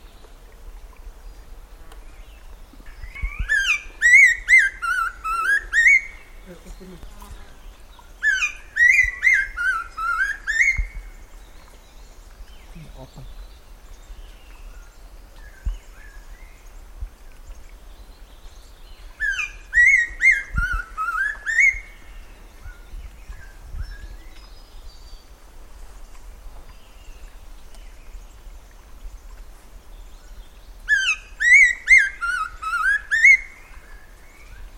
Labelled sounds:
Spotted Laughingthrush (Ianthocincla ocellata)
- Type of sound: song
- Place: Yotong La, Bhutan
- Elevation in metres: 3400
- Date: 2015-06-06 11:00